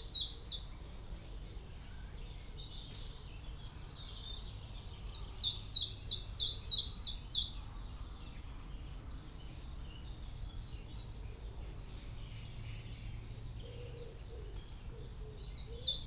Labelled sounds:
Common Chiffchaff (Phylloscopus collybita)
- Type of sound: song